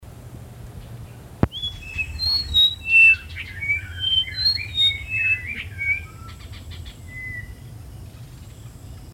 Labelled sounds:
Brown-throated Wattle-eye (Platysteira cyanea)
- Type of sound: song
- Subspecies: cyanea
- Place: Abuko Nature Reserve, Gambia
- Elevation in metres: 15